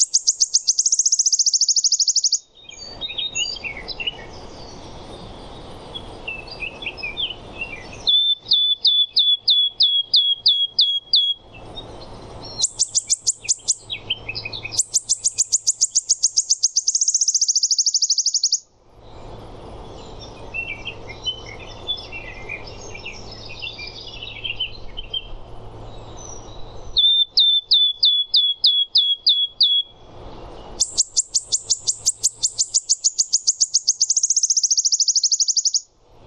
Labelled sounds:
Wood Warbler (Phylloscopus sibilatrix)
- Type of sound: song